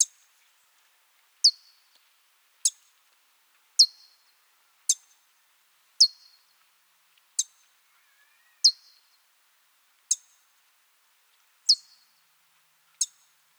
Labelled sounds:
Striped Sparrow (Oriturus superciliosus)
- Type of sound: call